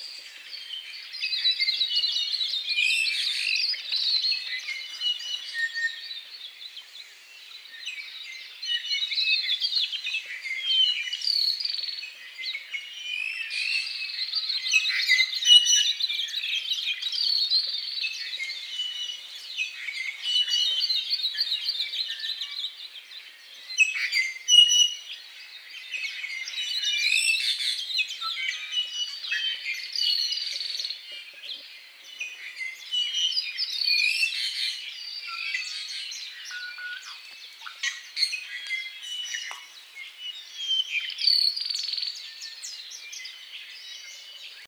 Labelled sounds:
Hawaii Akepa (Loxops coccineus)